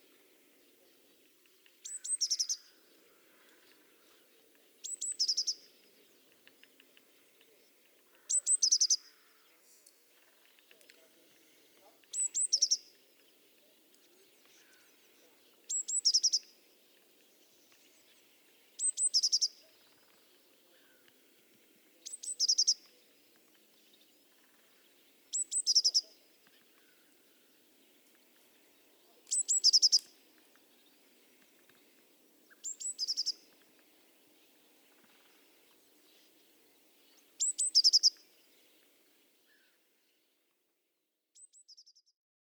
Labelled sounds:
Eurasian Blue Tit (Cyanistes caeruleus)
- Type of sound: song